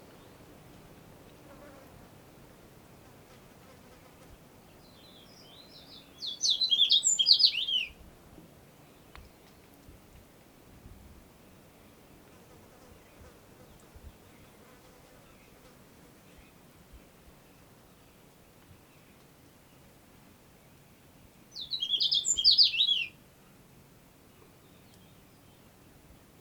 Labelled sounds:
Mangrove Warbler (Setophaga petechia)
- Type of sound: song